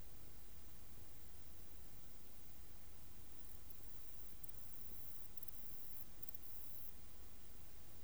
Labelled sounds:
Blackish Meadow Katydid (Conocephalus semivittatus)
- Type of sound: calling song
- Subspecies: semivittatus
- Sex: male
- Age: adult
- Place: New South Wales, Sydney, Australia
- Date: 1983-02-05 19:00
- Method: studio recording
- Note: Filename: cose8218_125.wav; light: position-detection lamp?; tape no.: R83-1; freisitzend, Mikroentfernung 8 cm; im Hintergrund CH4169 (Conocephalus albescens) singend (alternierend)